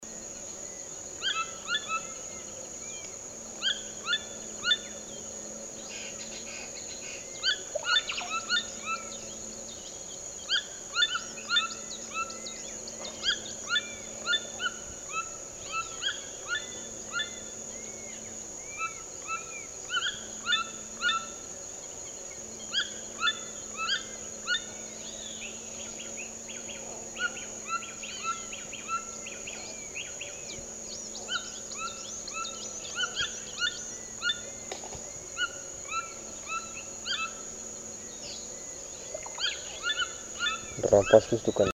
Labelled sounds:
White-throated Toucan (Ramphastos tucanus)
- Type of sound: song
- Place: Bosque de los Carpinteros - San Jorge/Morelia, Caquetá, Colombia
- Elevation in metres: 260
- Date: 2021-12-12 08:30